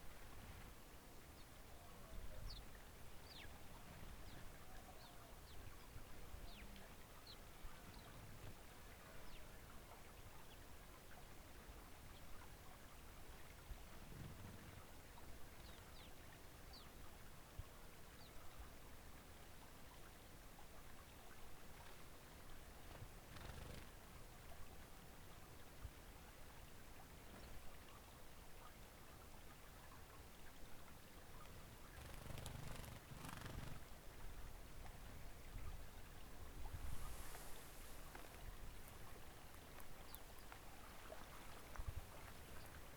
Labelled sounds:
House Sparrow (Passer domesticus)
- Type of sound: call